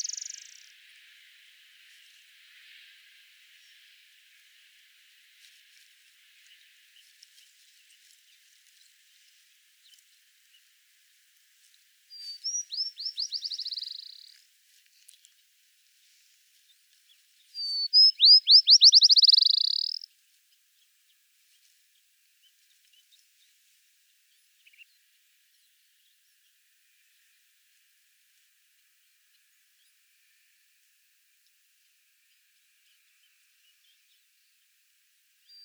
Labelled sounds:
Black-chinned Sparrow (Spizella atrogularis)
- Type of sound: song